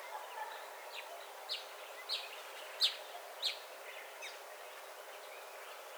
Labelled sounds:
Village Weaver (Ploceus cucullatus)
- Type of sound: flight call
- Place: Coagri, Quinhámel, Biombo, Guinea-Bissau
- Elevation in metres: 10
- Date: 2019-03-13 07:30